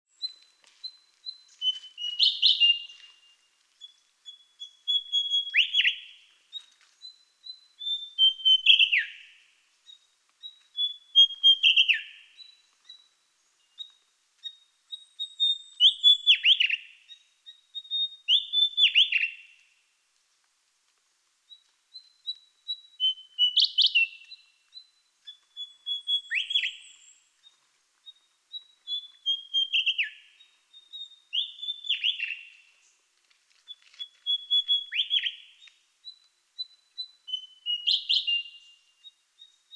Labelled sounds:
Grey-bellied Tesia (Tesia cyaniventer)
- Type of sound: song
- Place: Eagle Nest, Bompu camp area, Arrunachal Pradesh, India
- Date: 2018-03-31 17:00